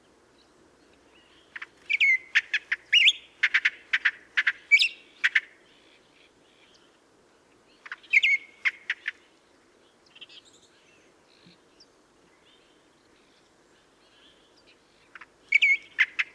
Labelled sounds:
Chilean Mockingbird (Mimus thenca)
- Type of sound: song